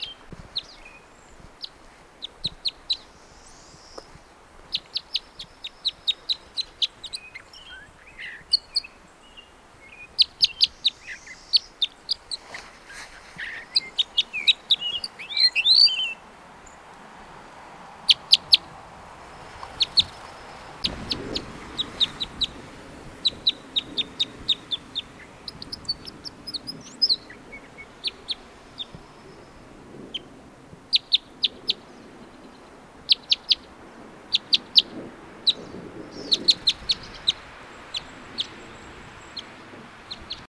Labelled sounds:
Red Crossbill (Loxia curvirostra)